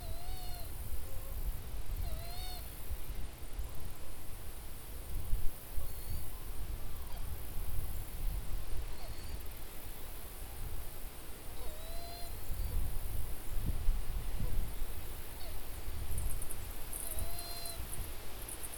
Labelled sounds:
Common Gallinule (Gallinula galeata)